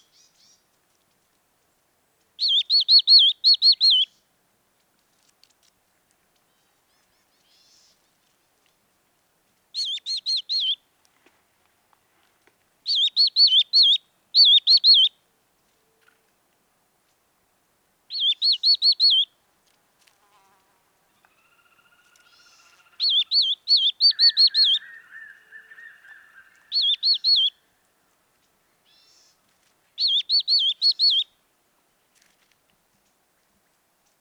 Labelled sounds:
Masked Gnatcatcher (Polioptila dumicola)
- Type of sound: song